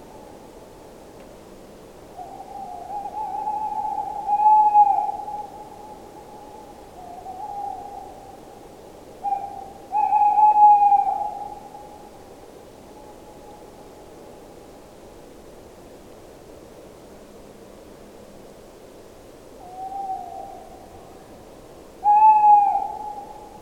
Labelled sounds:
Tawny Owl (Strix aluco)